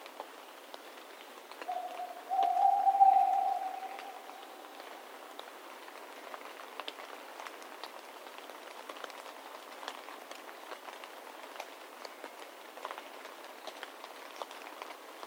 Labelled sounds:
Tawny Owl (Strix aluco)
- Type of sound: song